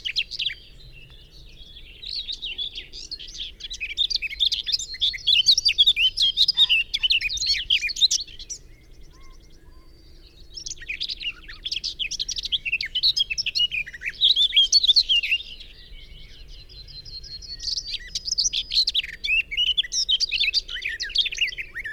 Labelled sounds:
Garden Warbler (Sylvia borin)
- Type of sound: song